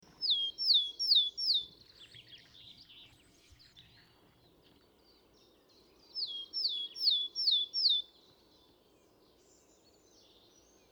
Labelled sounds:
Willow Tit (Poecile montanus)
- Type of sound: song
- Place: Åsnes, Hedmark, Norway
- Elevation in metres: 220
- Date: 2022-05-02 07:02